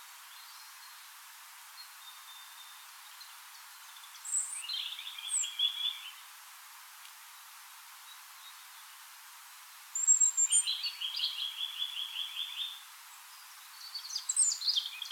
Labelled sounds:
European Robin (Erithacus rubecula)
- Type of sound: song